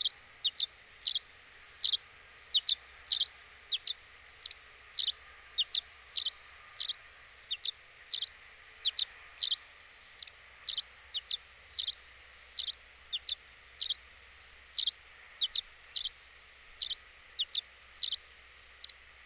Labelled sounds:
Tree Swallow (Tachycineta bicolor)
- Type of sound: dawn song